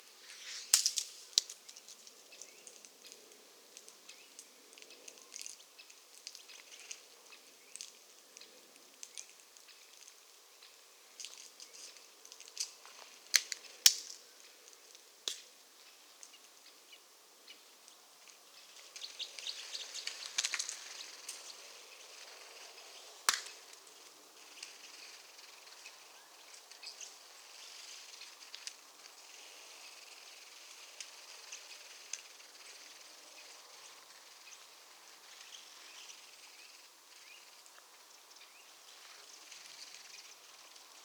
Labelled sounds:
Red Crossbill (Loxia curvirostra)
- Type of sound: alarm call, call
- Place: Gambaiseuil, Yvelines, Île-de-France, France
- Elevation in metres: 150
- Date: 2019-12-28 09:00
- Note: whasing a Great-spotted woodpecker